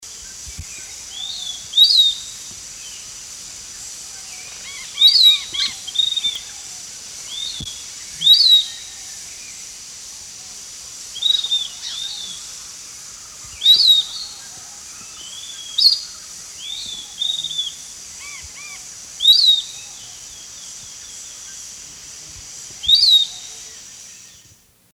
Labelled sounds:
Piratic Flycatcher (Legatus leucophaius)
- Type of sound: call
- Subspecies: leucophaius
- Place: Sucumbíos: 'Sacha Lodge', n bank Río Napo, Ecuador
- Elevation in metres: 230
- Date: 1994-12-28 06:35